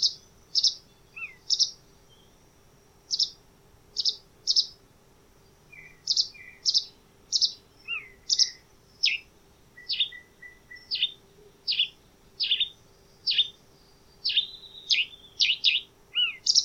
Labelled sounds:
Marsh Warbler (Acrocephalus palustris)
- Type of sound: song